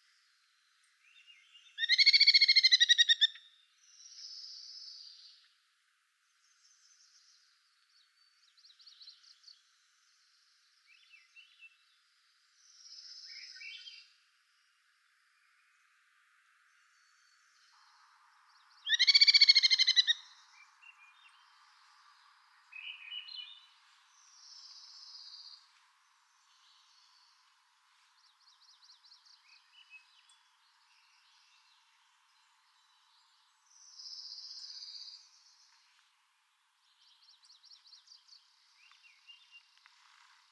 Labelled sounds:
Merlin (Falco columbarius)
- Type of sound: call